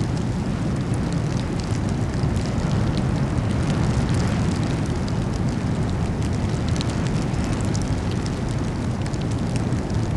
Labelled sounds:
European Golden Plover (Pluvialis apricaria)
- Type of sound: nocturnal flight call